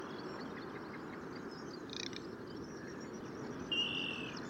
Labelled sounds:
Garganey (Spatula querquedula)
- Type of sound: call
- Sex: male
- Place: Coddstown, Wexford, County Wexford, Ireland
- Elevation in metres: 0
- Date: 2022-04-16 06:30